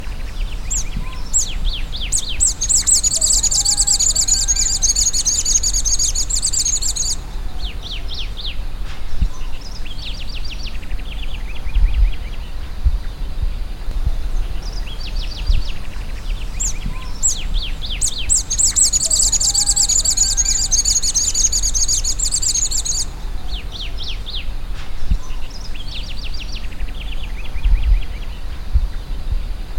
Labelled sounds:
Scrub Tanager (Stilpnia vitriolina)
- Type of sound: song
- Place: El Reodo, Copacabana, Antioquia, Colombia
- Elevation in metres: 1700
- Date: 2016-01-26 05:30